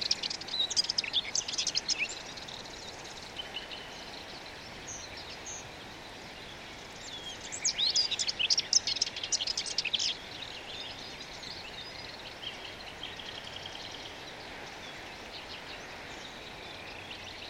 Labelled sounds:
Eastern Subalpine Warbler (Curruca cantillans)
- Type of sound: song